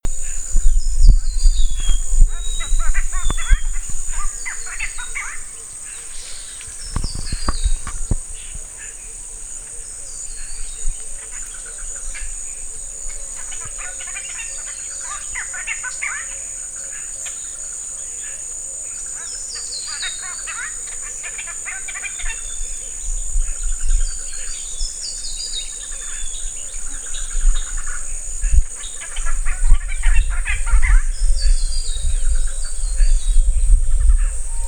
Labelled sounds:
Swamp Palm Bulbul (Thescelocichla leucopleura)
- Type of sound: call
- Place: Antwikwaa, Kakum National Park, Ghana
- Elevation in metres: 150
- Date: 2017-10-31 07:00